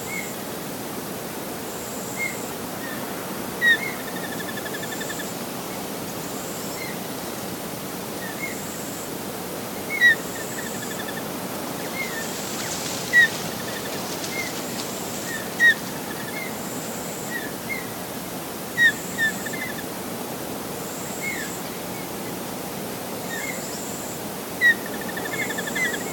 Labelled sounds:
Northern White-fringed Antwren (Formicivora intermedia)